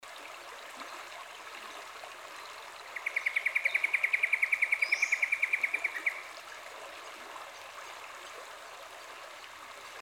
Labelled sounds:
Lewin's Honeyeater (Meliphaga lewinii)
- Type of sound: call
- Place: Royal National Park, New South Wales, Australia
- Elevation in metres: 50
- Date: 2014-03-05 06:30